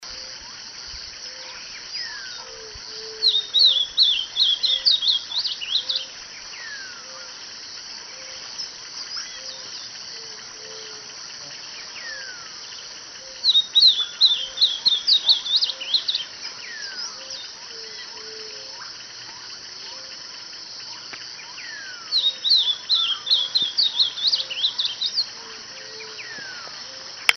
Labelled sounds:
Ultramarine Grosbeak (Cyanoloxia brissonii)
- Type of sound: song
- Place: Estancia El cachape, Chaco, Argentina
- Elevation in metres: 60
- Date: 2015-11-28 15:30